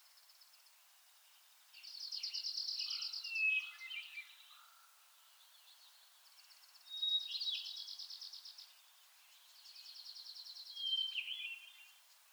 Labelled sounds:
Hermit Thrush (Catharus guttatus)
- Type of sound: song